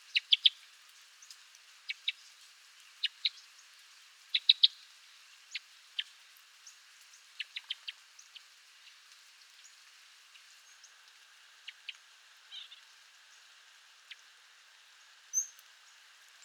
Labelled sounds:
Hermit Thrush (Catharus guttatus)
- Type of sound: call